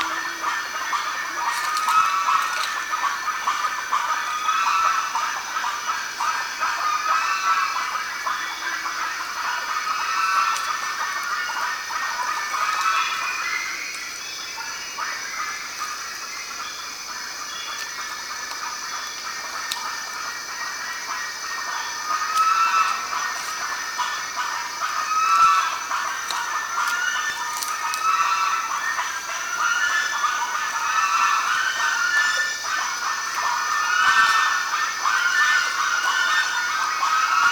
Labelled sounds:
Cauca Guan (Penelope perspicax)